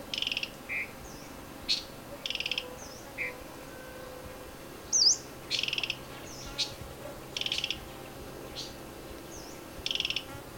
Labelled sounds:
Slaty-backed Flycatcher (Ficedula erithacus)
- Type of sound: call